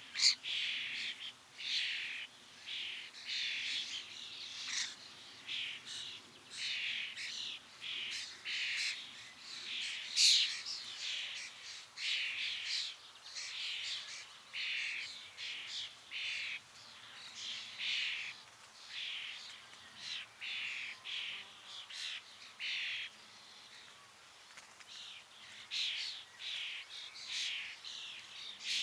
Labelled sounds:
Common Starling (Sturnus vulgaris)
- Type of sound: begging call